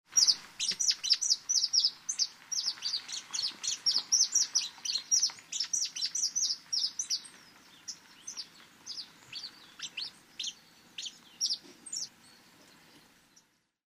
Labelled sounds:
Glossy Flowerpiercer (Diglossa lafresnayii)
- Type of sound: song
- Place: Parque Nacional Natural Chingaza, Cundinamarca, Colombia
- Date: 2021-11-25 06:30